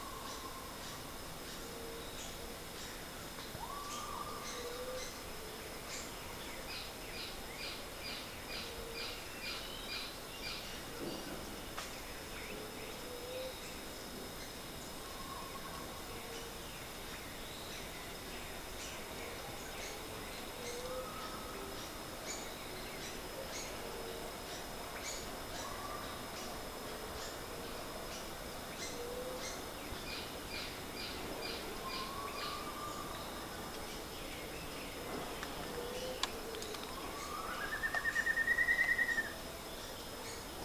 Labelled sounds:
Rusty-breasted Antpitta (Grallaricula ferrugineipectus)
- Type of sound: song